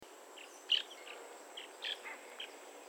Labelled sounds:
Pectoral Sandpiper (Calidris melanotos)
- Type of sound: flight call
- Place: Peninsula Atalaya, Ucayali Region, Peru
- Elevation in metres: 220
- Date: 2013-09-26 16:42